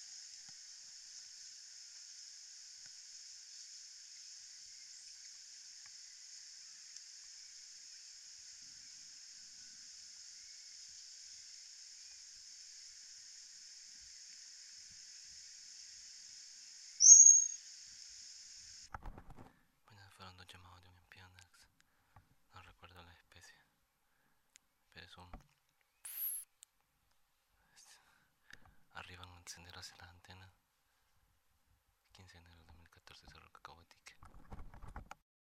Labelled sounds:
Yellowish Flycatcher (Empidonax flavescens)
- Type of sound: call